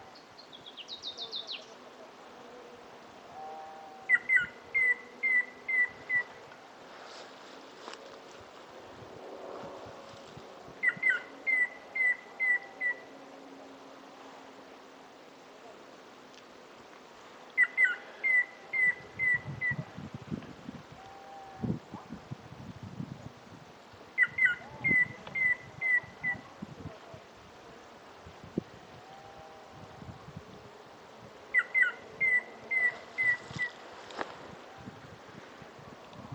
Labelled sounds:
Cajamarca Antpitta (Grallaria cajamarcae)
- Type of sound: song